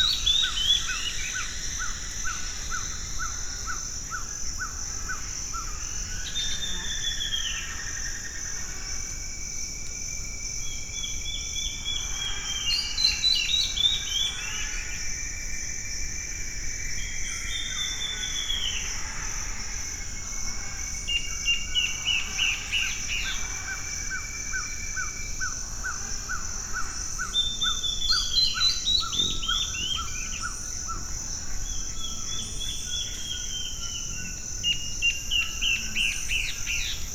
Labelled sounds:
Southern Chestnut-tailed Antbird (Sciaphylax hemimelaena)
- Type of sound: song